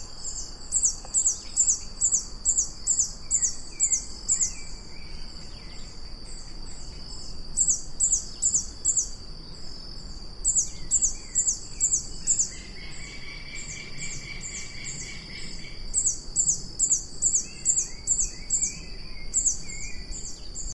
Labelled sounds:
White-chinned Sapphire (Chlorestes cyanus)
- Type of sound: song